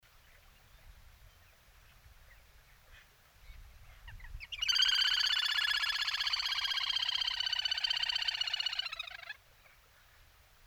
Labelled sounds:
Little Grebe (Tachybaptus ruficollis)
- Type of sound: song
- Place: Alto Guadalquivir (near Villafranca de Córdoba), Córdoba, Andalucía, Spain
- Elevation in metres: 170
- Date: 2018-03-22